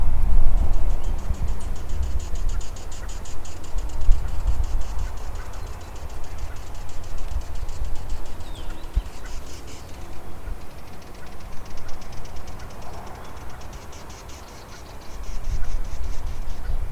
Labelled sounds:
Sardinian Warbler (Curruca melanocephala)
- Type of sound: call
- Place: Alt Camp (near El Pla de Santa Maria), Tarragona, Catalunya, Spain
- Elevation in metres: 320
- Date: 2020-09-09 11:00
- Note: +dB